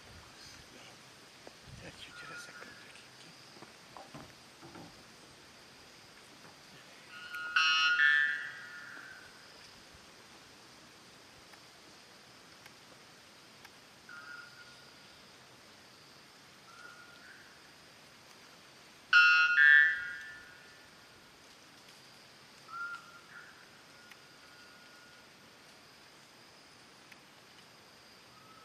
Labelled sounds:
White Bellbird (Procnias albus)
- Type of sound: song